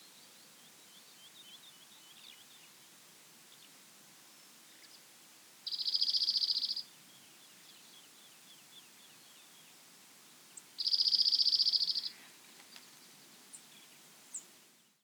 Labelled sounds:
Cirl Bunting (Emberiza cirlus)